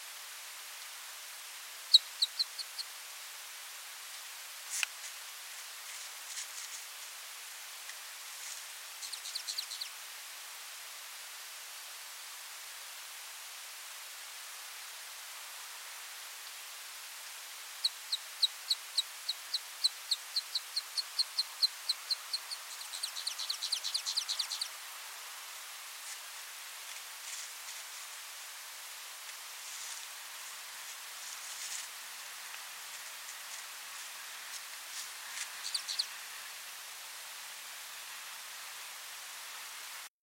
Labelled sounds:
Long-tailed Widowbird (Euplectes progne)